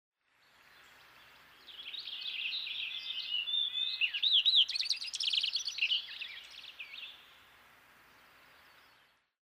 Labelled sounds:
Cassin's Finch (Haemorhous cassinii)
- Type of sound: song
- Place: Chevron Meadow (Crane Flat), Yosemite National Park, California, United States
- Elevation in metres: 1900
- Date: 2013-05-14 06:43